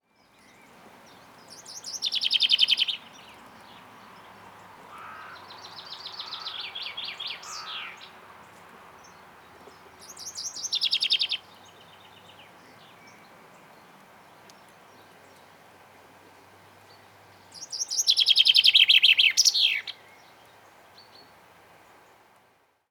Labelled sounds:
Common Chaffinch (Fringilla coelebs)
- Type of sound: song
- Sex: male
- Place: Tori, Tori Parish, Pärnu maakond, Estonia
- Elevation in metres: 20
- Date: 2023-05-11 17:30